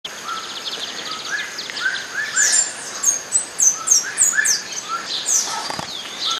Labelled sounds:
Orange-headed Tanager (Thlypopsis sordida)
- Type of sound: song
- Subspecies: sordida
- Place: Viçosa, Minas Gerais, Brazil
- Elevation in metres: 800
- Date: 2011-12-07 08:00